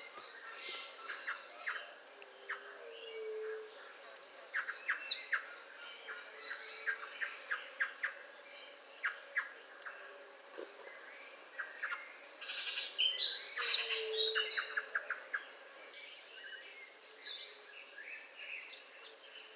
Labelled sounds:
Streak-backed Oriole (Icterus pustulatus)